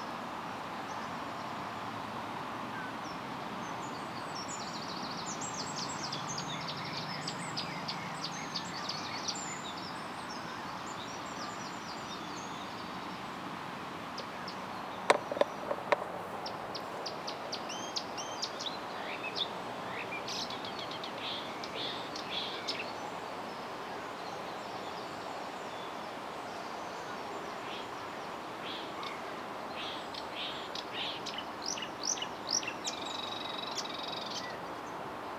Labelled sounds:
Marsh Warbler (Acrocephalus palustris)
- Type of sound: song